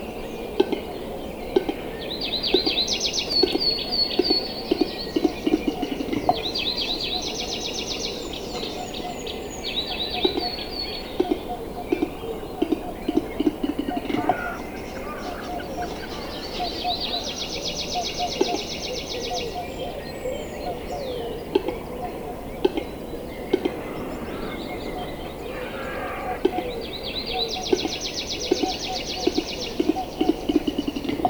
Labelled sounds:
Western Capercaillie (Tetrao urogallus)